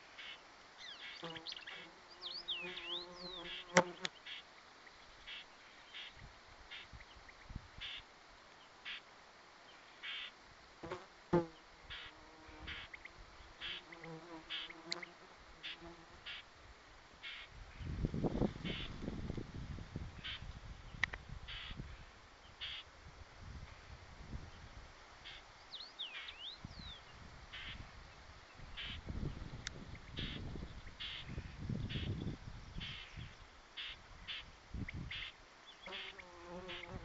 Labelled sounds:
Common Whitethroat (Curruca communis)
- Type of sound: alarm call